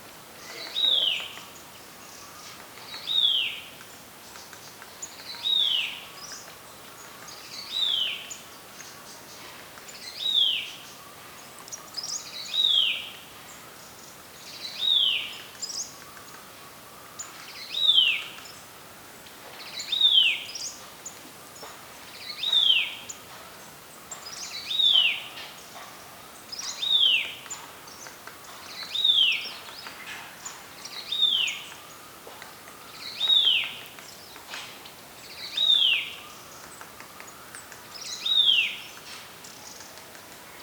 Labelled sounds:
Streaked Laughingthrush (Trochalopteron lineatum)
- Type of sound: song
- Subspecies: lineatum
- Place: Pangot, Nainital, Uttarakhand, India
- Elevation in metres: 1900
- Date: 2011-02-18 09:30
- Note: Zoom H2 (44/16) Audacity (Amplification with peak set at -6, High Pass Filter set at 1000 Hz)